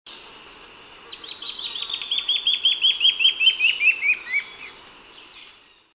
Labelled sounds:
Lesser Woodcreeper (Xiphorhynchus fuscus)
- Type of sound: song
- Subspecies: tenuirostris
- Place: RPPN Estação Veracel, Porto Seguro, Bahia, Brazil
- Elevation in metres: 80
- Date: 2001-11-06 09:56